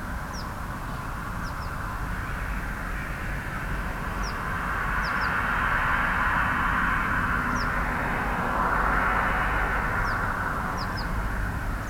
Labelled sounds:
Western Yellow Wagtail (Motacilla flava)